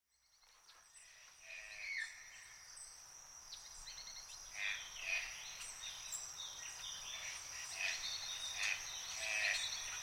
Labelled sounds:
Channel-billed Toucan (Ramphastos vitellinus)
- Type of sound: song
- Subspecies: ariel
- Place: Urussanga, Santa Catarina, Brazil
- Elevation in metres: 150
- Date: 2016-05-08 10:00
- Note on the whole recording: watching a bunch of R. dicolorus